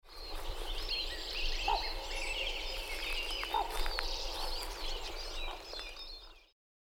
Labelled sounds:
Northern Raven (Corvus corax)
- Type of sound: call
- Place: Gmina Lipowiec Kościelny, mławski, mazowieckie, Poland
- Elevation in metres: 160
- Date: 2017-03-25 05:30